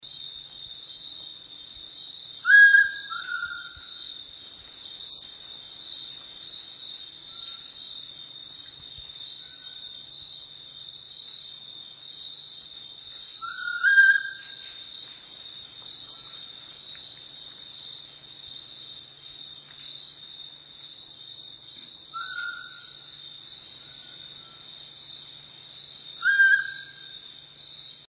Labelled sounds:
Sulawesi Scops Owl (Otus manadensis)
- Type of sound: call
- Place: Tangkoko Nature Reserve, Sulawesi, Indonesia
- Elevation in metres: 500
- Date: 2007-08-03 19:31